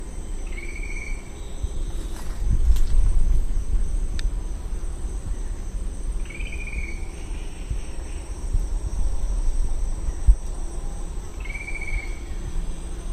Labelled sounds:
Zimmer's Tody-Tyrant (Hemitriccus minimus)
- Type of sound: song?
- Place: Allpahuayo-Mishana Reserve, Loreto, Peru
- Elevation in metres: 100
- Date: 2006-10-07 10:30
- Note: Bird not seen, in varillal. ID confirmed by Sjoerd Mayer